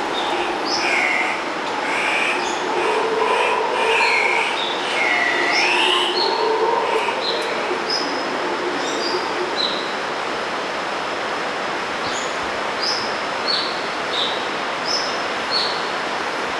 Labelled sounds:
Andean Cock-of-the-rock (Rupicola peruvianus)